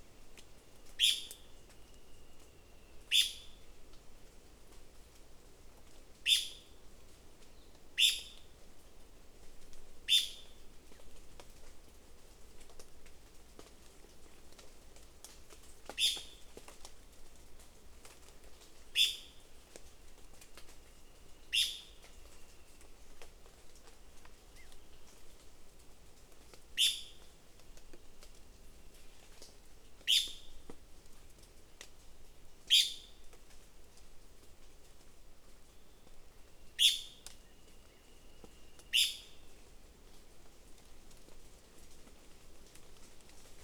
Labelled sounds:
Pale-browed Treehunter (Cichlocolaptes leucophrus)
- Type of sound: song